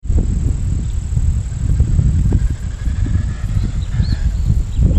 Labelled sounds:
South American Snipe (Gallinago paraguaiae)
- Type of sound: flight call
- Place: Banhado do Maçarico region, Rio Grande, Rio Grande do Sul, Brazil
- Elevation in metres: 3
- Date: 2011-05-22 16:30
- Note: Distant, windy; only to document the species